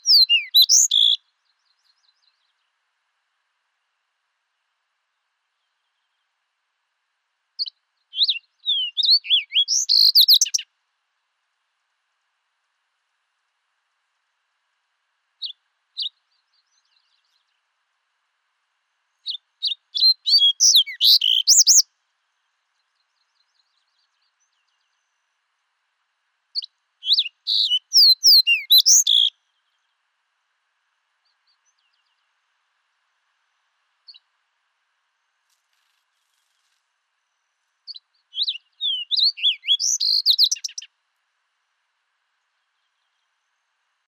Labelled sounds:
Slate-colored Fox Sparrow (Passerella schistacea)